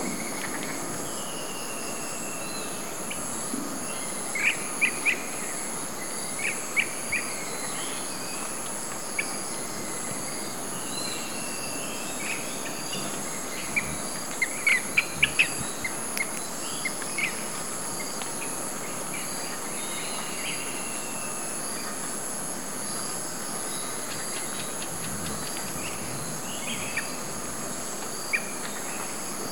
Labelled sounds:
Blue-throated Bee-eater (Merops viridis)
- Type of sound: flight call